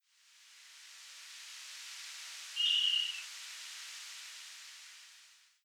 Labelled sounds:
Water Rail (Rallus aquaticus)
- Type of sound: nocturnal flight call
- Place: Middelfart, Denmark
- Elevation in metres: 10
- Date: 2020-03-09 00:30